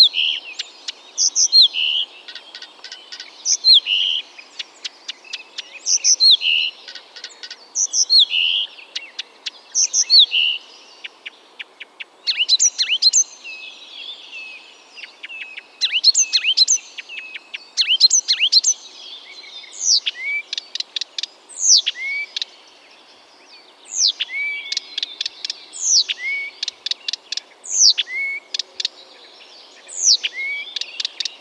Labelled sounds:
Blyth's Reed Warbler (Acrocephalus dumetorum)
- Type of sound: song